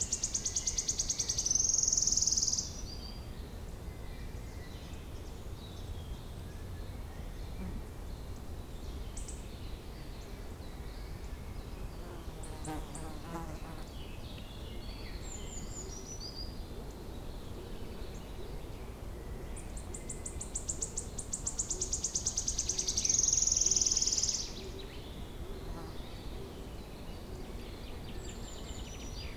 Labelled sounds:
Wood Warbler (Phylloscopus sibilatrix)
- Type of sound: song